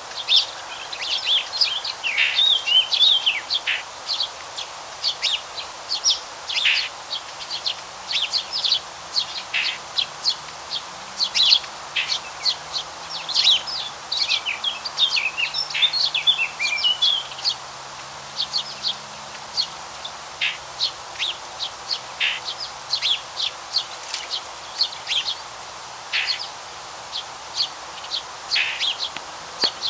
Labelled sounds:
Common Whitethroat (Curruca communis)
- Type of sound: call